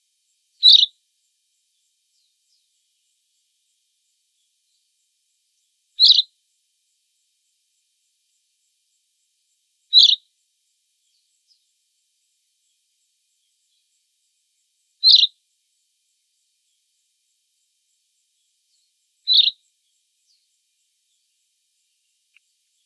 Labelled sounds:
Familiar Chat (Oenanthe familiaris)
- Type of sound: song
- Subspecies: falkensteini
- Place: Bafilo Ridge, Kara, Togo
- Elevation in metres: 650
- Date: 2014-03-17 07:14
- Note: Some feedback sound from bad connection; heavily filtered and amplified using Audacity. Recorded with Olympus LS-11 and Sennheiser ME67